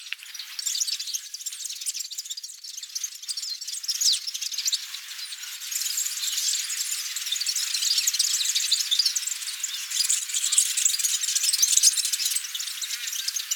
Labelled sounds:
Tacazze Sunbird (Nectarinia tacazze)
- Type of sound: call
- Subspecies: tacazze
- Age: adult
- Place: Addis Ababa, Addis Ababa, Ethiopia
- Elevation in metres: 2400
- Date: 2019-10-22 12:10
- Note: Calls from a group of 4 individuals in small trees in gardens of Ghion Hotel